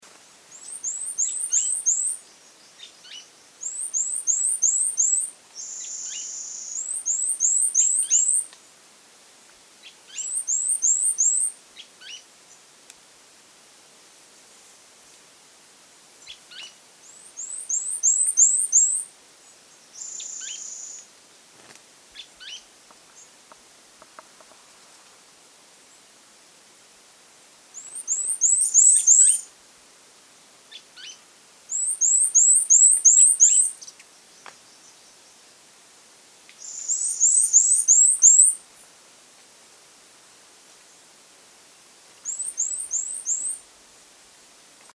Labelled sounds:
Fawn-breasted Tanager (Pipraeidea melanonota)
- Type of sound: song
- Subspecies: venezuelensis
- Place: Utuana NR, Loja, Ecuador
- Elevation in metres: 2500
- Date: 2018-03-27